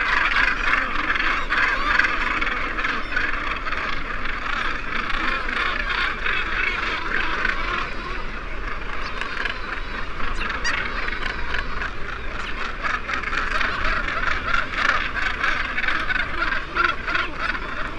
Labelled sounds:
Northern Gannet (Morus bassanus)